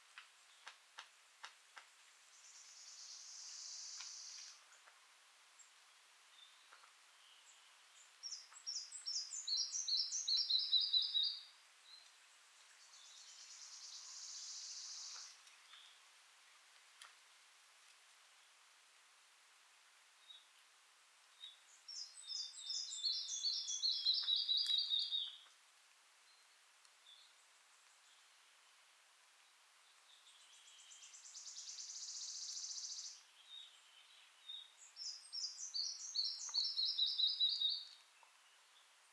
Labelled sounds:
Red-breasted Flycatcher (Ficedula parva)
- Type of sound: song